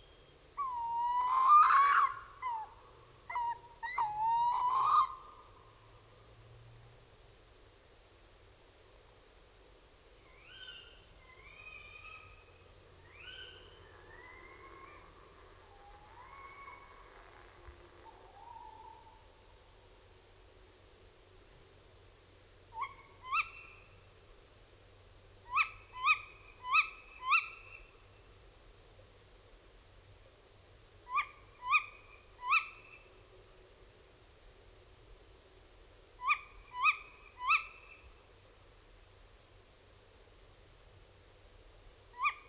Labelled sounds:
Tawny Owl (Strix aluco)